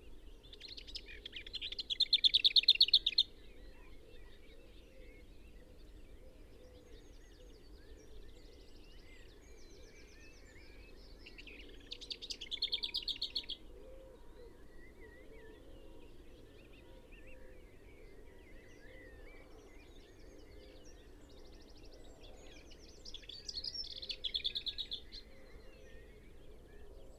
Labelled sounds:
Lesser Whitethroat (Curruca curruca)
- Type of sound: song